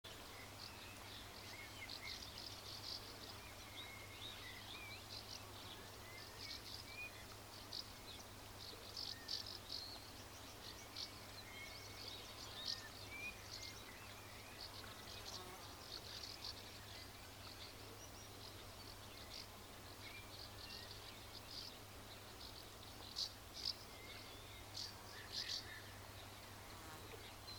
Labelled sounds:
Common House Martin (Delichon urbicum)
- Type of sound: call, flight call
- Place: río guadalmellato, córdoba, andalucía, Spain
- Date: 2017-04-06
- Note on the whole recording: Grabado en una zona forestal escarpada que rodea un río, la cual está arbolada de manchas de encina, pino y eucalipto. Al principio del recorrido del sendero hay una presa con una enorme colonia de avión común, Delichon Urbicum, cuyos individuos se dispersan para comer en los alrededores